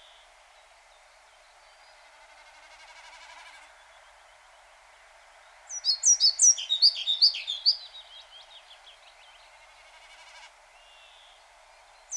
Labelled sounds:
European Pied Flycatcher (Ficedula hypoleuca)